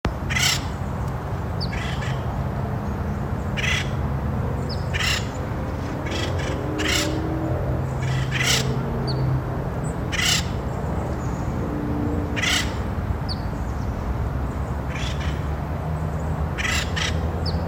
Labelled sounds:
Acorn Woodpecker (Melanerpes formicivorus)
- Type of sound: call
- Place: DeLaveaga Park (near Santa Cruz), Santa Cruz County, California, United States
- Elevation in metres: 70
- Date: 2020-07-22 18:50
- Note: These woodpeckers were in a pine and a pine snag, respectively, relatively close to where I was recording. Both were fairly high off of the ground. The habitat is a dry one, with Monterey and bishop pines mixed in with coast live oak, California bay, and a grove of Tasmanian blue gum, among other woody plants. There's also a(n artificial) meadow nearby, with invasive grasses like wild oat and a couple species of quaking grass. I've actually noticed three nests in this general area this season alone, so it's no surprise the birds were this numerous. This recording had some excess noise removed and its audio boosted using Audacity